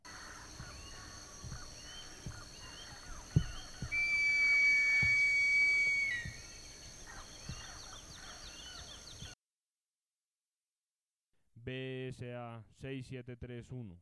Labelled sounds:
Great Black Hawk (Buteogallus urubitinga)
- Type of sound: song
- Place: PNN Chiribiquete, Solano, Caquetá, Colombia
- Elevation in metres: 350
- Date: 2001-02-01